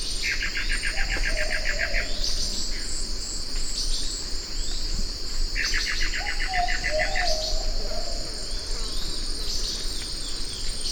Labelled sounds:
Black Antbird (Cercomacroides serva)
- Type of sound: call